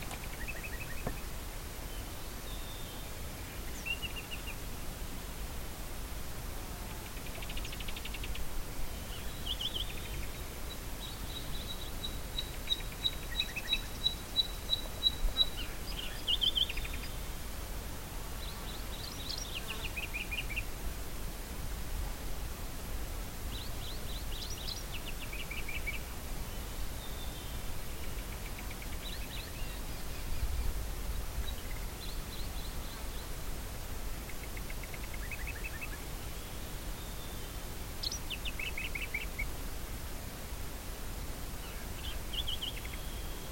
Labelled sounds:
Layard's Warbler (Curruca layardi)
- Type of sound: call